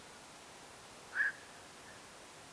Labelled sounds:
Black-crowned Night Heron (Nycticorax nycticorax)
- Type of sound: nocturnal flight call
- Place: Vescovato, Haute-Corse, Corse, France
- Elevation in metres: 50
- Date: 2020-04-11 23:30